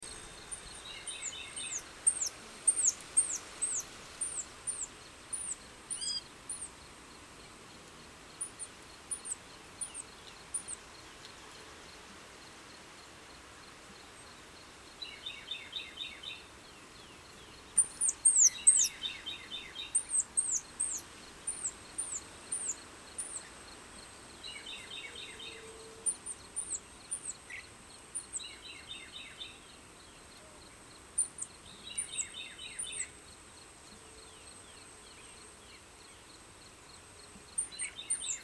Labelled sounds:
Buff-bellied Hummingbird (Amazilia yucatanensis)
- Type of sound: song
- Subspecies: chalconota
- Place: Sabal Palm Sanctuary, Cameron Co., Texas, United States
- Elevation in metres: 10
- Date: 2013-04-18 07:00
- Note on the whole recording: natural vocalization; song given in flight by a bird in somewhat open mesquite woodland adjacent to taller growth. While singing the bird was flying horizontally between patches of mesquite trees, and I only heard this vocalization right around first light, when many birds were giving it